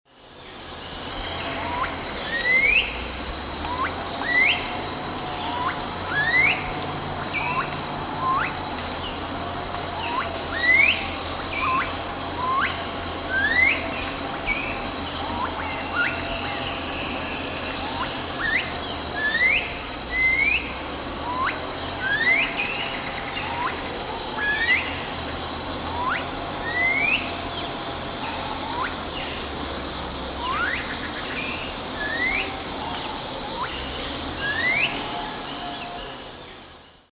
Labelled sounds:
Blue-throated Piping Guan (Pipile cumanensis)
- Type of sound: call, song
- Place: Orellana: 'Maxus' road km 37 (27 km SSE Pompeya), Ecuador
- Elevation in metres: 275